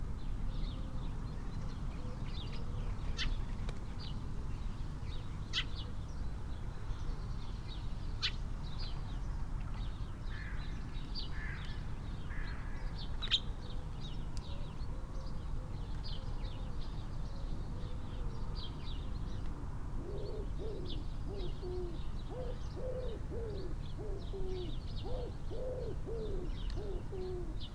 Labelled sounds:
Eurasian Tree Sparrow (Passer montanus)
- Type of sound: call
- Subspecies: montanus
- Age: adult
- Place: Ryedale District, (near Helperthorpe), North Yorkshire, England, United Kingdom
- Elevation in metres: 80
- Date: 2021-01-30 08:05
- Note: Tree sparrow call ... upward pointing xlr SASS to Zoom H5 ... not edited ... background noise ... windy with snow showers